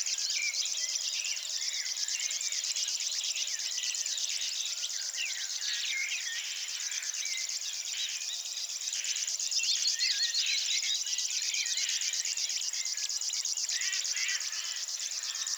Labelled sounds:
River Warbler (Locustella fluviatilis)
- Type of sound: song